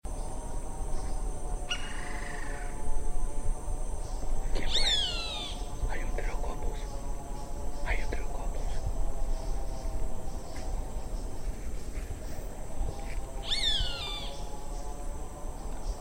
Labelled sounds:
Roadside Hawk (Rupornis magnirostris)
- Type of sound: flight call, song
- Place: Bahía Solano, Choco, Colombia
- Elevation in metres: 70
- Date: 2012-11-22 07:00